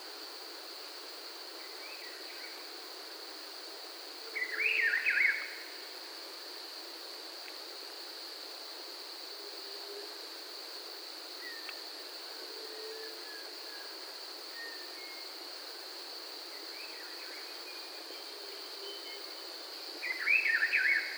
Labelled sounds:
Rufous-browed Peppershrike (Cyclarhis gujanensis)
- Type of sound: song